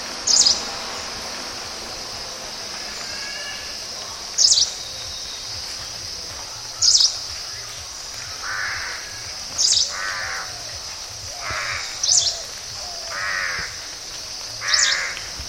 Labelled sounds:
Green Warbler (Phylloscopus nitidus)
- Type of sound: call
- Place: Sigiriya forest, Sri Lanka
- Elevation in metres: 200
- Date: 2014-12-10 16:30